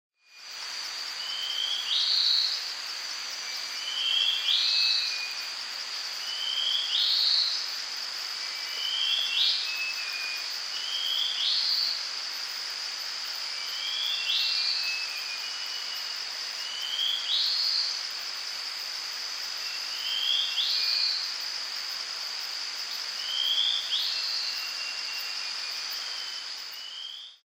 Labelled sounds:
Yellow-breasted Boatbill (Machaerirhynchus flaviventer)
- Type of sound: song
- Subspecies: albigula
- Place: Upper Nena River, West Sepik Province, Papua New Guinea
- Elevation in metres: 950
- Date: 2009-12-02 10:25